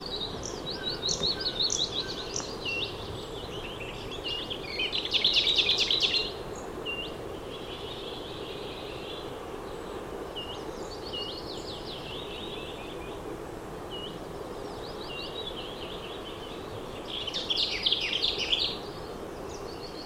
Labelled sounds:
Lesser Whitethroat (Curruca curruca)
- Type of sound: song
- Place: Läskär, Torö, Sweden
- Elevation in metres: 0
- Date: 2016-05-17 07:00
- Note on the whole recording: Switches between unusual and regular song type. Another recording of the same bird can be found in XC317654. This recording has been added to the recording set Aberrant Lesser whitethroat (Sylvia curruca) song type I